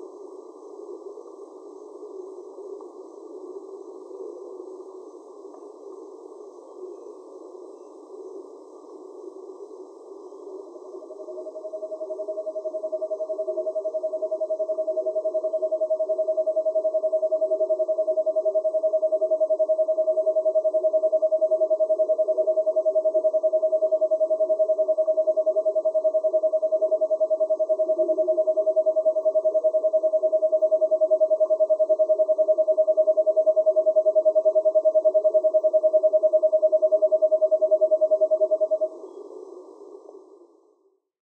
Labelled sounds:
Tawny-bellied Screech Owl (Megascops watsonii)
- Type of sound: song